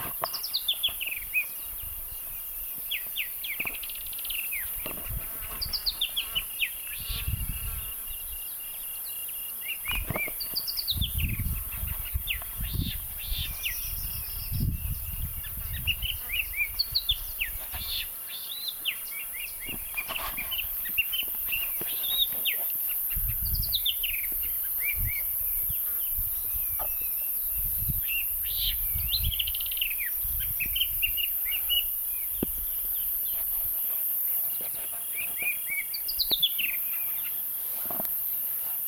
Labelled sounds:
Chestnut-vented Warbler (Curruca subcoerulea)
- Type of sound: song
- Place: Soetdoring NR, last picnic sites, Soutpan, Free State, South Africa
- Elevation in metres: 1300
- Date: 2022-12-19 10:00